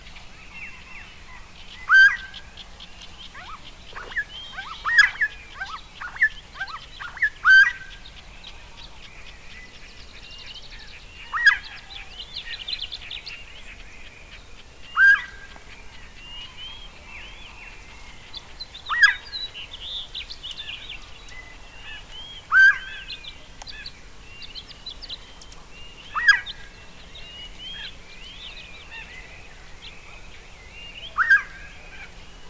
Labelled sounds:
Elegant Quail (Callipepla douglasii)
- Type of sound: song
- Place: Cerro de San Juan, Nayarit, Mexico
- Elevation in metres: 1000
- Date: 2002-04-06 08:00
- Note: ID certainty 100%. (Archiv. tape 147 side A track 21 seq. A)